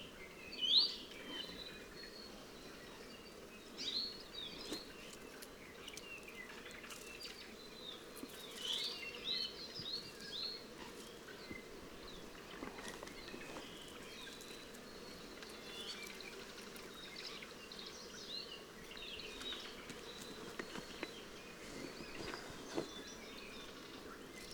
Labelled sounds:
Apapane (Himatione sanguinea)